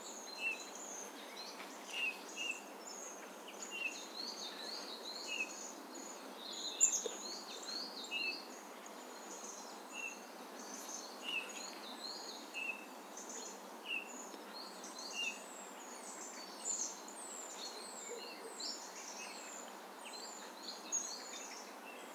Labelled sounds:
Eurasian Bullfinch (Pyrrhula pyrrhula)
- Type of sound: call
- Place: Bobingen / Schwettinger -in Bayern, Germany
- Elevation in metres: 516
- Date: 2018-09-30